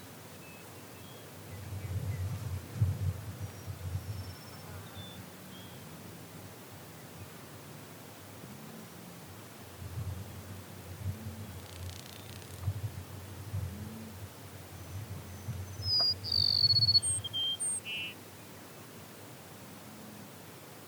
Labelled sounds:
Cassin's Sparrow (Peucaea cassinii)
- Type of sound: song